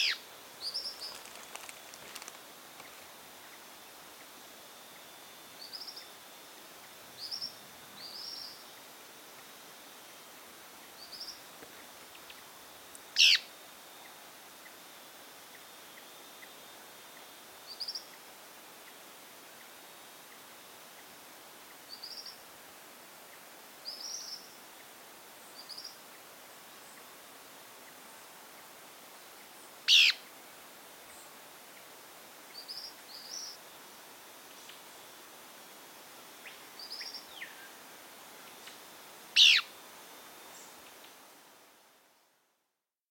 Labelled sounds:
Rufous-crowned Elaenia (Elaenia ruficeps)
- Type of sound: call